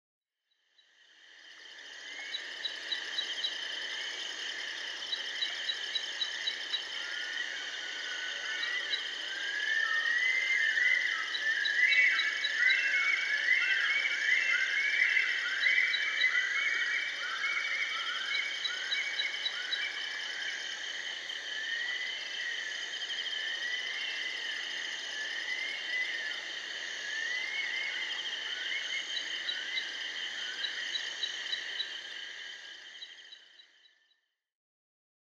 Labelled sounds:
Bush Stone-curlew (Burhinus grallarius)
- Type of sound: call
- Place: Kakadu National Park (near Kakadu), Northern Territory, Australia
- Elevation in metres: 80
- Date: 2012-09-07 05:00